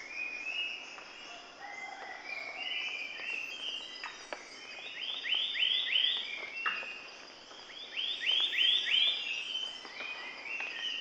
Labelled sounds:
White-necked Myna (Streptocitta albicollis)
- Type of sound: call